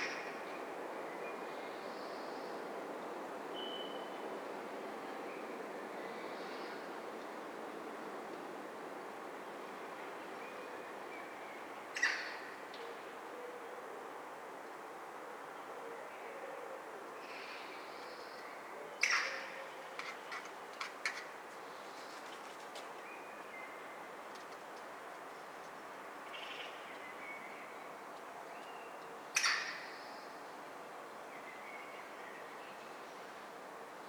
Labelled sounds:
Eurasian Magpie (Pica pica)